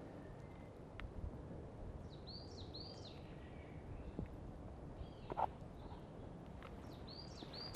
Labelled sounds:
Coal Tit (Periparus ater)
- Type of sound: song
- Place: Volovets', Volovets'kyi district, Zakarpats'ka oblast, Ukraine
- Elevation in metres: 650
- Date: 2021-05-09 11:30